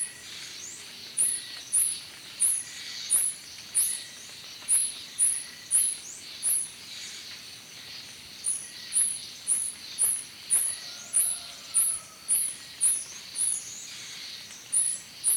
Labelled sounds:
Blue-chinned Sapphire (Chlorestes notata)
- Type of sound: song